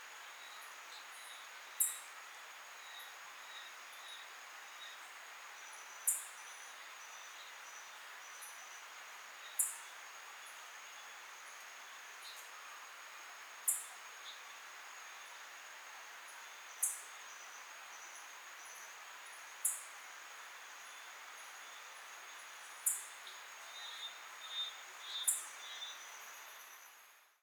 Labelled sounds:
Orange-billed Sparrow (Arremon aurantiirostris)